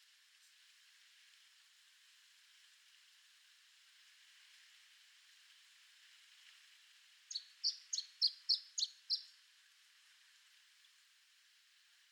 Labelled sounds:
Canary Islands Chiffchaff (Phylloscopus canariensis)
- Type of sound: song